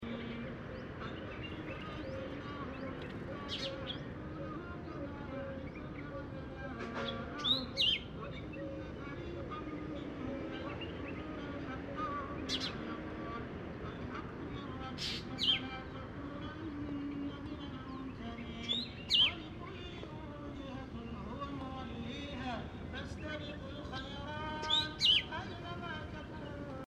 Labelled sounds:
Black Drongo (Dicrurus macrocercus)
- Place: حديقة القرآن دبي الخوانيج (near Dubai), Dubai, United Arab Emirates
- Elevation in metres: 40
- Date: 2022-02-01 10:00